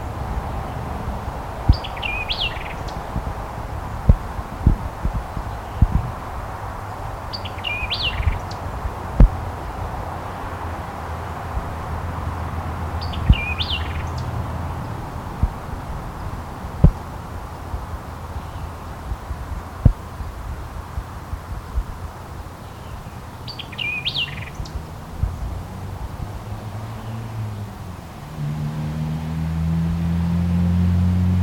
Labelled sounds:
White-eyed Vireo (Vireo griseus)
- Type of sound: song